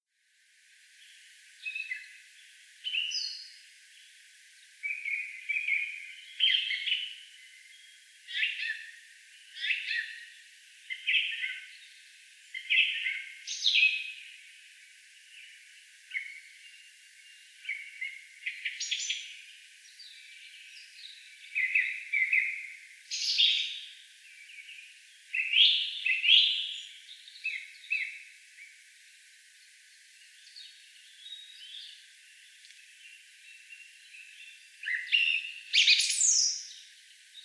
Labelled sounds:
Song Thrush (Turdus philomelos)
- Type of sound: song
- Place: Riesewohld, Dithmarschen, Schleswig-Holstein, Germany
- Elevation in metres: 50
- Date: 2012-03-23 04:55